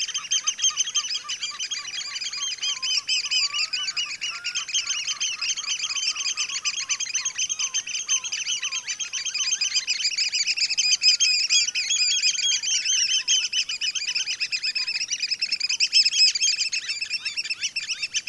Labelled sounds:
Eurasian Oystercatcher (Haematopus ostralegus)
- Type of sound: flight call